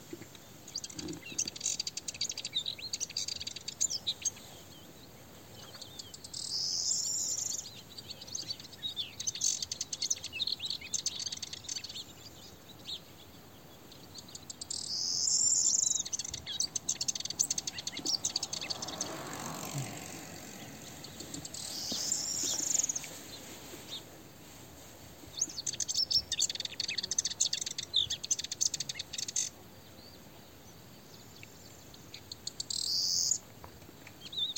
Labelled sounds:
Sardinian Warbler (Curruca melanocephala)
- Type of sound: song
- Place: Cuenca Alta del Manzanares (near Soto del Real), Madrid, Comunidad de Madrid, Spain
- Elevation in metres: 1100
- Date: 2020-05-24 9:26
- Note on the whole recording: Grabado en pastos con arbustos. Grabación amplificada